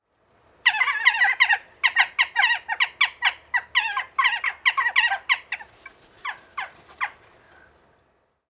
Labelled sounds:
Western Jackdaw (Coloeus monedula)
- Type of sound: call
- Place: Cordes-sur-Ciel, Tarn, Occitanie, France
- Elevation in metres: 280
- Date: 2022-01-16 08:30
- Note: High-pass filtered (250Hz, 6dB). r-05 + clippy em272 stereo